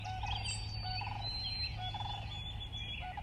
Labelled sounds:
White-throated Sparrow (Zonotrichia albicollis)
- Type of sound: song
- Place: Hillman Marsh Conservation Area (near Leamington), Essex County, Ontario, Canada
- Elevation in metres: 180
- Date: 2020-04-27 07:00